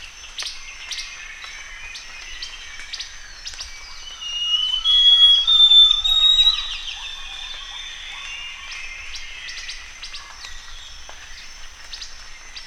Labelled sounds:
Scaly-crowned Babbler (Malacopteron cinereum)
- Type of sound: song